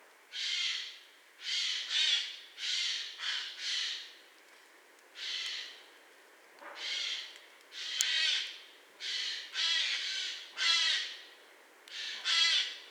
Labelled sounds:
Eurasian Jay (Garrulus glandarius)
- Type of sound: begging call, call
- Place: Quenza, Corse-du-Sud, Corse, France
- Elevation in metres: 1200
- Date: 2019-04-06 07:00